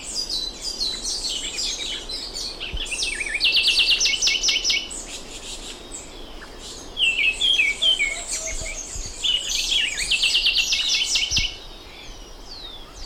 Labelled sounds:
House Wren (Troglodytes aedon)